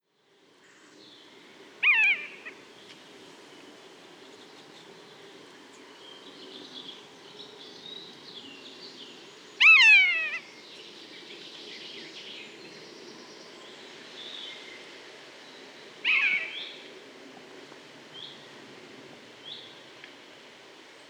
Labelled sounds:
Common Buzzard (Buteo buteo)
- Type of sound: flight call
- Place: Les Bréviaires, Yvelines, Île-de-France, France
- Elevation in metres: 170
- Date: 2018-05-13 06:30